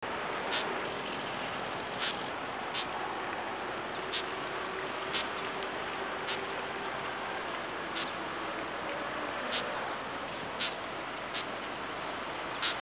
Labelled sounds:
Bearded Mountaineer (Oreonympha nobilis)
- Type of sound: contact chirps
- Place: Huacarpay surrounding area - Cusco, Peru
- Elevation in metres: 3150
- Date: 2007-10-07 07:30
- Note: Emitted by a pair while foraging in wet season